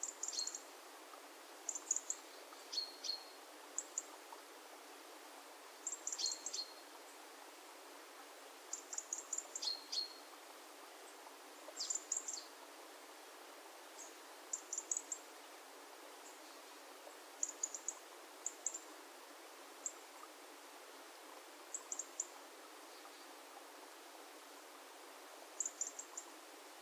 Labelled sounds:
Marsh Tit (Poecile palustris)
- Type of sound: call